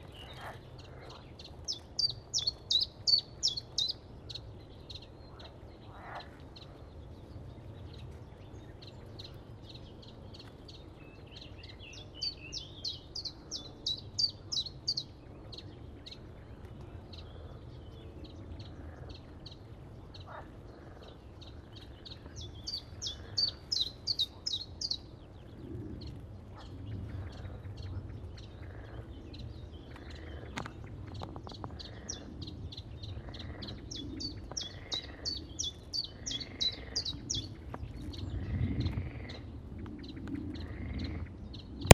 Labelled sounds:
Common Chiffchaff (Phylloscopus collybita)
- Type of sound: song
- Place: Mykolaivs'kyi district, Lviv Oblast, Ukraine
- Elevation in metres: 240
- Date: 2021-06-06 10:30